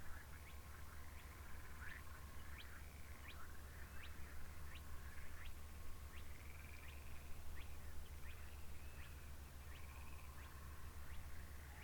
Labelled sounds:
Water Rail (Rallus aquaticus)
- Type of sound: flight call